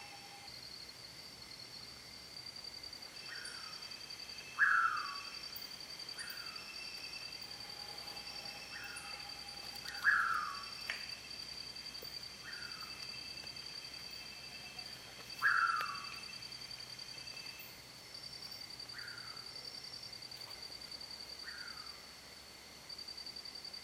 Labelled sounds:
Ocellated Poorwill (Nyctiphrynus ocellatus)
- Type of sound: song